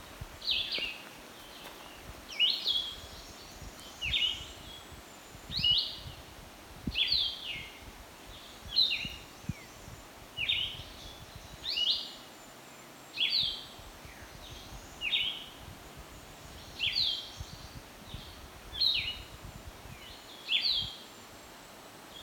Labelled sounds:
Blue-headed Vireo (Vireo solitarius)
- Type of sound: song